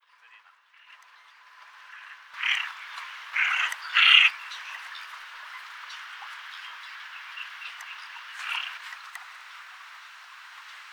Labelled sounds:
Common Pochard (Aythya ferina)
- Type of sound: flight call
- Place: Comuna Maliuc, Județul Tulcea, Romania
- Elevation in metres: 0
- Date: 2014-06-26 15:00